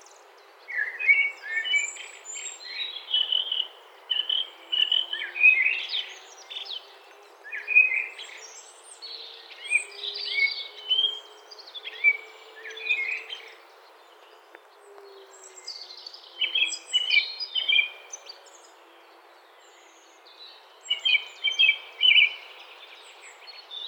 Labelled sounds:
Song Thrush (Turdus philomelos)
- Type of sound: song